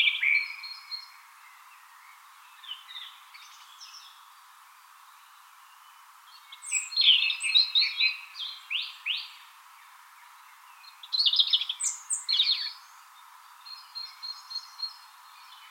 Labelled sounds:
Song Thrush (Turdus philomelos)
- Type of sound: song